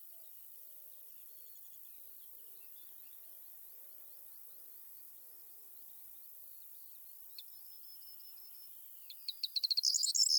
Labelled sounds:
Corn Bunting (Emberiza calandra)
- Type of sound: song